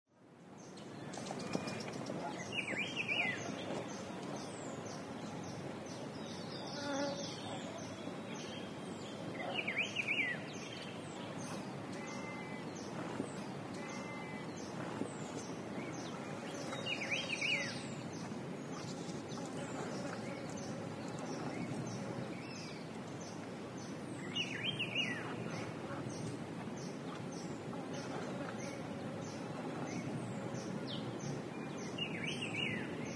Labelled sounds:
Rufous-browed Peppershrike (Cyclarhis gujanensis)
- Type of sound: song
- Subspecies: flaviventris
- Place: Las Cumbres, Guatemala
- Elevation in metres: 1700
- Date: 2011-05-11 08:00